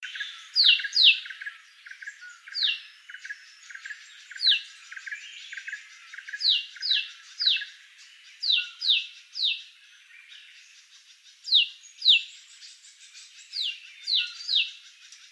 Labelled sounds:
Buff-breasted Babbler (Pellorneum tickelli)
- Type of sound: song
- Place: Doi Chiang Dao, near temple, Thailand
- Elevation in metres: 550
- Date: 2015-02-20 08:00